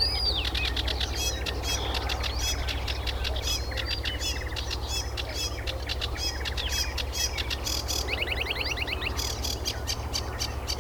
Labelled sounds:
Sedge Warbler (Acrocephalus schoenobaenus)
- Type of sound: song